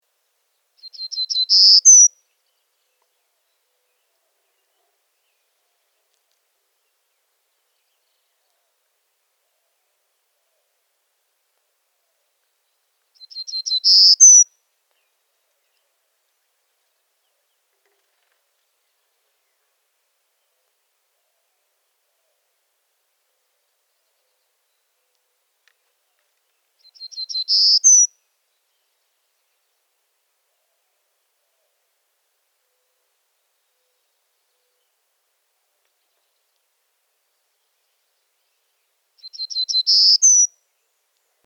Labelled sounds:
Golden-cheeked Warbler (Setophaga chrysoparia)
- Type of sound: song
- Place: near Rocksprings, Edwards Co., Texas, United States
- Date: 2009-05-29 18:00
- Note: 'Type A' song